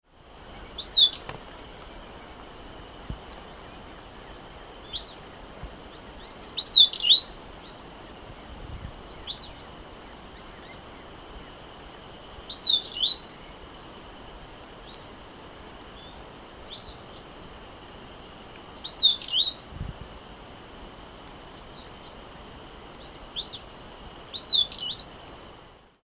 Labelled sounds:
Grey-eared Brushfinch (Atlapetes melanolaemus)
- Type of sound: song
- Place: Wayqecha, Manu Road, Cusco, Peru
- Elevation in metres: 2900
- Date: 2011-10-04 6:03
- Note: Not seen. Secondary growth